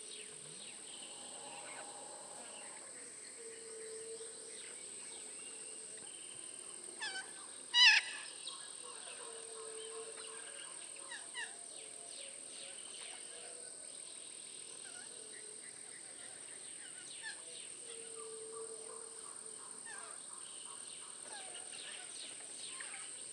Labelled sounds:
White-fronted Amazon (Amazona albifrons)
- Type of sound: call